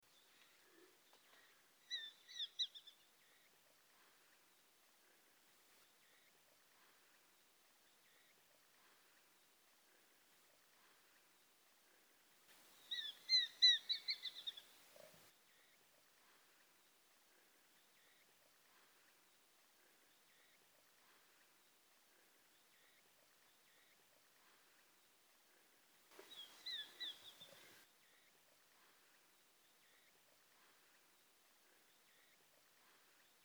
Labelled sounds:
Besra (Accipiter virgatus)
- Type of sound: call
- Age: adult
- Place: 天目山, Hang Zhou Shi, Zhe Jiang Sheng, China
- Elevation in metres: 900
- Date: 2019-08-15 09:53
- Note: 追逐赤腹鹰过程